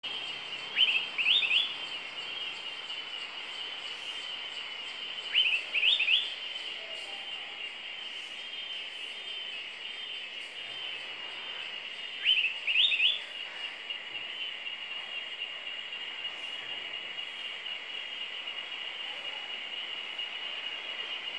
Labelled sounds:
Araripe Manakin (Antilophia bokermanni)
- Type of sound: song
- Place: Levada da fonte João Coelho, Barbalha, Ceará, Brazil
- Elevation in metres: 800
- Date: 2018-11-14 12:30